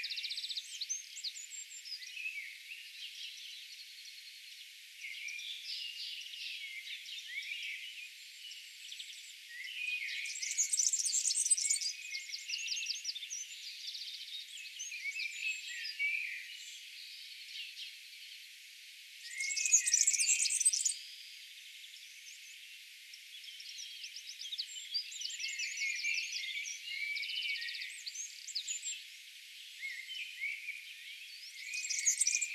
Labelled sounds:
European Serin (Serinus serinus)
- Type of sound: song